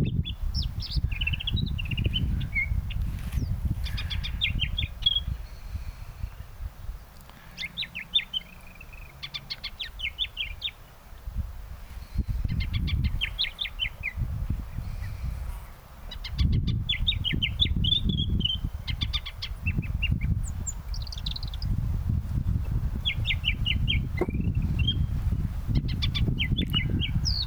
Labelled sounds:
Chestnut-vented Warbler (Curruca subcoerulea)
- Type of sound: song